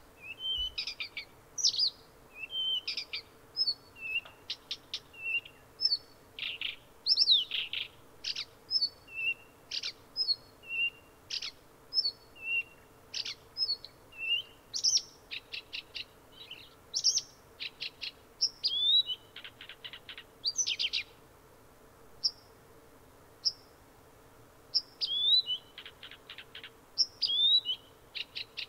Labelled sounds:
Blyth's Reed Warbler (Acrocephalus dumetorum)